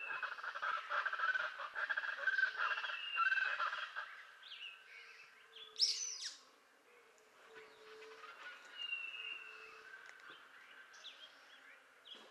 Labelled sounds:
Rufous-backed Thrush (Turdus rufopalliatus)
- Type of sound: call